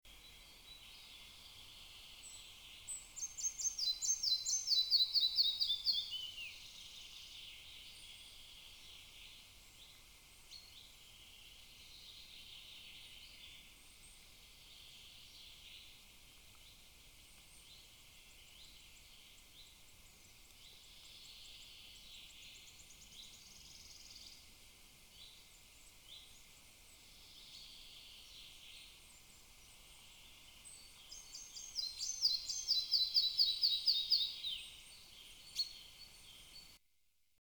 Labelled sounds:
Red-breasted Flycatcher (Ficedula parva)
- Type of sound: song
- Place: Munkängarna, Kinnekulle, Västergötland, Sweden
- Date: 2001-05-19